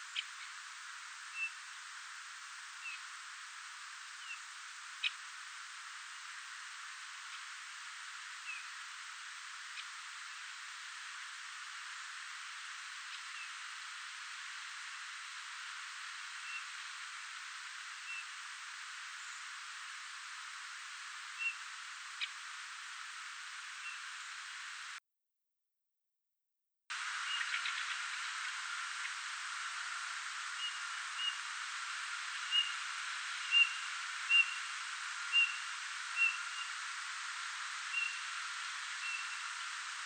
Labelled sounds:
Eurasian Bullfinch (Pyrrhula pyrrhula)
- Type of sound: call